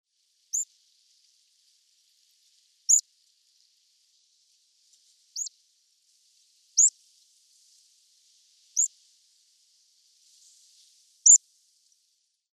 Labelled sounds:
European Rock Pipit (Anthus petrosus)
- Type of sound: alarm call, flight call
- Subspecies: littoralis
- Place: Władysławowo (near Wladyslawowo), Puck County, Pomeranian Voivodeship, Poland
- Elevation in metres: 0
- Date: 2014-10-09 14:00
- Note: first type of cal